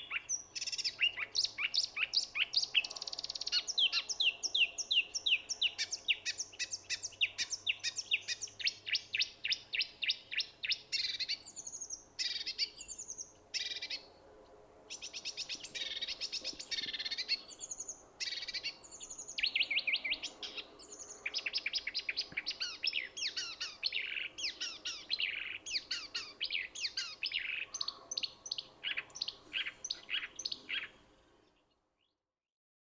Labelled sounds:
Marsh Warbler (Acrocephalus palustris)
- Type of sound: song